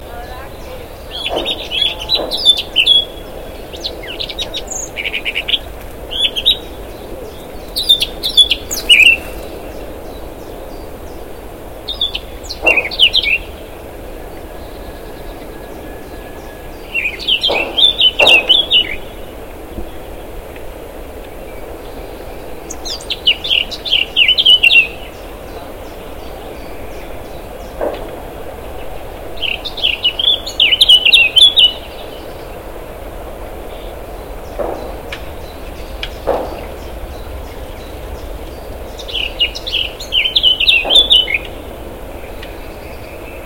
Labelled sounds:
Eurasian Blackcap (Sylvia atricapilla)
- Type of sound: song
- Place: Oostduinen, Meijendel, Den Haag, Netherlands
- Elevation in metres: 0
- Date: 2011-04-25 14:15